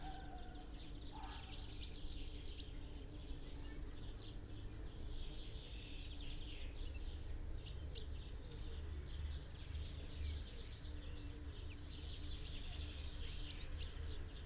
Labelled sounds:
Coal Tit (Periparus ater)
- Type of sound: call
- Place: Ryedale District (near Helperthorpe), North Yorkshire, England, United Kingdom
- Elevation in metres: 80
- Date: 2012-04-23 06:18